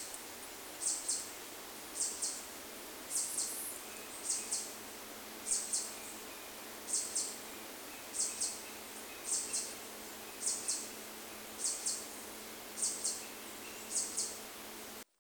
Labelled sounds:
Lesser Violetear (Colibri cyanotus)